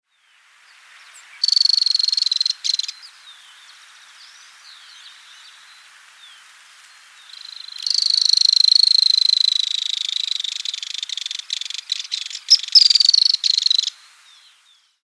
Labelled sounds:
Dark-winged Canastero (Asthenes arequipae)
- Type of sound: song
- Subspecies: arequipae
- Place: Putre, XV Region, Chile
- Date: 2003-02-17
- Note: rpb. Sometimes considered as separate species (Dark-winged Canastero) From Birds Sounds of Southern South America by Lopez-Lanus (2008)